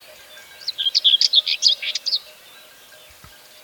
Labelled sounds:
Common Whitethroat (Curruca communis)
- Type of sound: song
- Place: Switzerland Hemmental SH, Switzerland
- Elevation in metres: 653
- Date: 2011-05-29 06:00